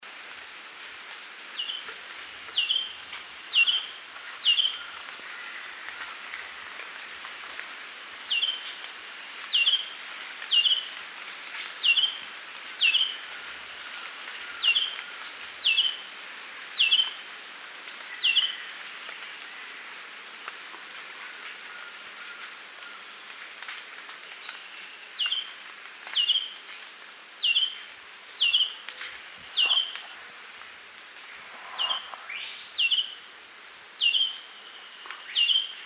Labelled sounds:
Guianan Tyrannulet (Zimmerius acer)
- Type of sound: dawn song
- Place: Estação Ecológica de Murici, Murici, Alagoas, Brazil
- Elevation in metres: 580
- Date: 2003-09-25 5:35
- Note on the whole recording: DCB 455-21